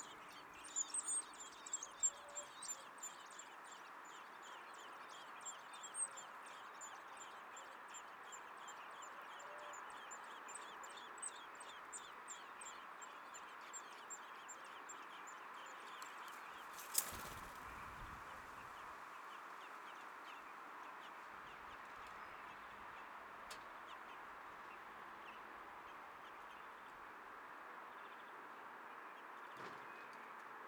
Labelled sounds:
Common Blackbird (Turdus merula)
- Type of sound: begging call